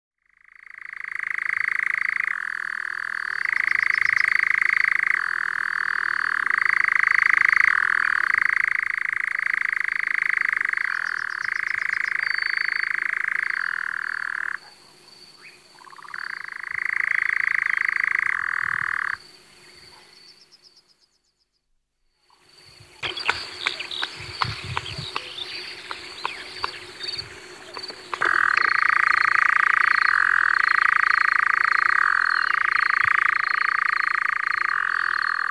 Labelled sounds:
European Nightjar (Caprimulgus europaeus)
- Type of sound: call
- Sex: male
- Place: Žman, Općina Sali, Zadarska županija, Croatia
- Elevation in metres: -30
- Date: 2011-07-21 21:30